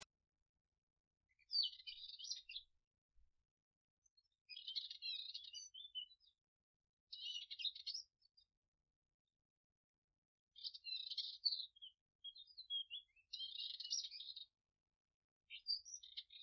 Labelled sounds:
Dartford Warbler (Curruca undata)
- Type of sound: call, song
- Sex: male
- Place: Narbolia, Provincia di Oristano, Sardegna, Italy
- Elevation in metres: 10
- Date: 2016-07-04 12:30